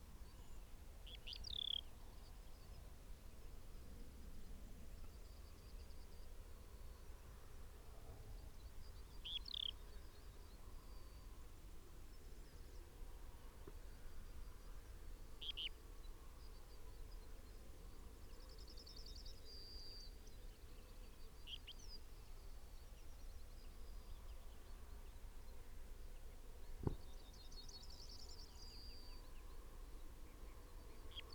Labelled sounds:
Eurasian Skylark (Alauda arvensis)